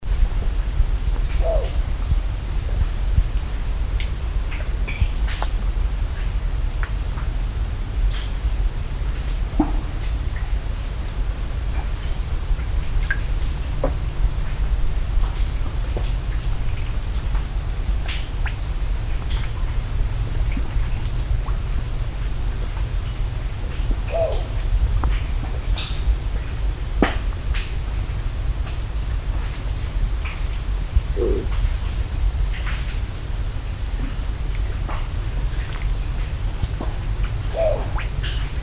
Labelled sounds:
Black Bittern (Ixobrychus flavicollis)
- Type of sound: call, song
- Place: Mangroves near Baranusa, Indonesia
- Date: 2009-09-05 20:00
- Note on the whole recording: This mystery recording is from a mature mangrove woodland (approximately at S 8°23'20.95" // E 124°06'38.94"). It sounds like a Scops-owl to me but I failed to see it. The forest area was almost impossible to access (mangroves) adjacent to eucalypt woodland and I had no luck with playback. The calls sound however different then Otus magics tempestatis which occurs on nearby Flores and Lembata (Lomblen). But no Scops-owl is known from Pantar island, only a Ninox (Ninox [novaeseelandiae] plesseni is present (unlike Flores and Lembata where there is no Ninox). I heard these calls from more then one location and on subsequent nights. Peter Collaerts and friends also went to the same location and heard the same calls many months later (but also failed to locate and visually observe it - so a challenge remains...). I had posted this recording earlier on Xeno-Canto but it has gone missing when Xeno-Canto transferred to the new server. All comments / thoughts remain wellcome. Anyone wishing to visit Pantar to check out these calls can contact me !